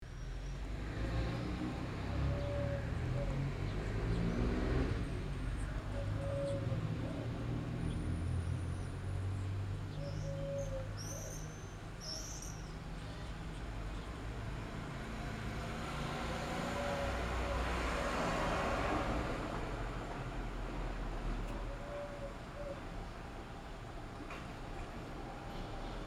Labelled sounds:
Eurasian Collared Dove (Streptopelia decaocto)
- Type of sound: flight call, song
- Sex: male
- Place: Volochys'k, Volochys'kyi district, Khmel'nyts'ka oblast, Ukraine
- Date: 2019-06-02 13:18